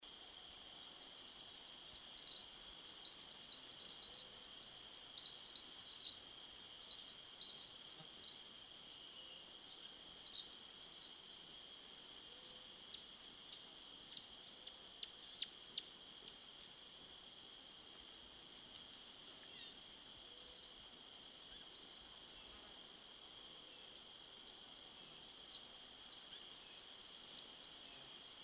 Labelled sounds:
Green-throated Mango (Anthracothorax viridigula)
- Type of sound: call, flight call
- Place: Awala-Yalimapo, digue, French Guiana
- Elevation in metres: 0
- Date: 2015-02-07 18:00